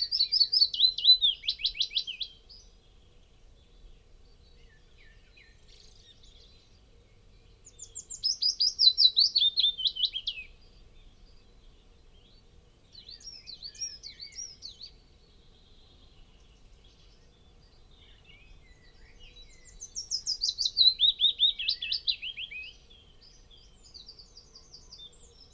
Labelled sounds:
Willow Warbler (Phylloscopus trochilus)
- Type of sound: song